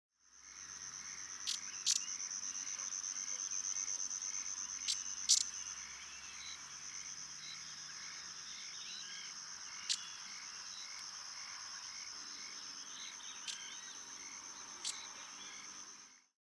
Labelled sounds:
Glittering-bellied Emerald (Chlorostilbon lucidus)
- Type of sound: call
- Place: Miramar west side, Córdoba, Argentina
- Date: 2013-10-27 18:00